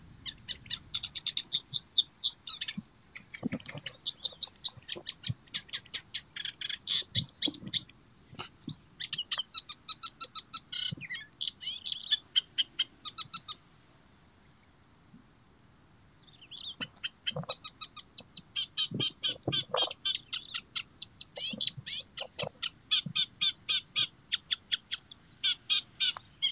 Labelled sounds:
African Reed Warbler (Acrocephalus baeticatus)
- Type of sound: call
- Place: Kareedouw, Western District, Eastern Cape, South Africa
- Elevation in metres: 160
- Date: 2017-10-20 06:46